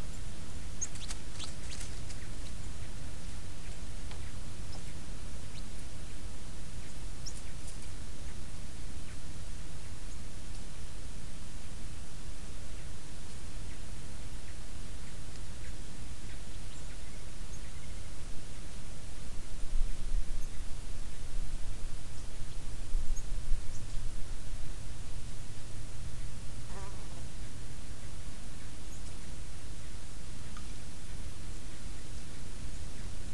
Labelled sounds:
Dusky Grasswren (Amytornis purnelli)
- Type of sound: call